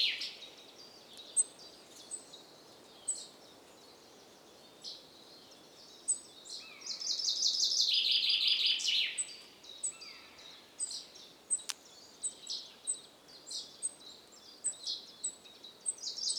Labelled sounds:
Common Chaffinch (Fringilla coelebs)
- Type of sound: song